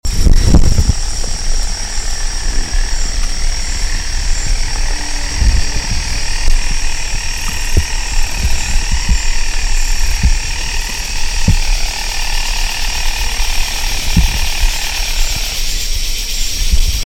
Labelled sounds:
Cinnamon-rumped Foliage-gleaner (Philydor pyrrhodes)
- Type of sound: song
- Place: La Selva Lodge, Sucumbios/Napo, Ecuador
- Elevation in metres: 200
- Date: 2009-07-05 10:55